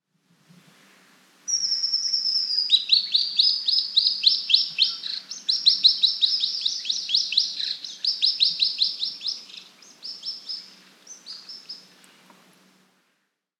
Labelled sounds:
Rufous Treecreeper (Climacteris rufus)
- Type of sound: call
- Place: Tomingley Rd, Dryandra Woodland, Western Australia, Australia
- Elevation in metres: 340
- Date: 2017-07-31 08:00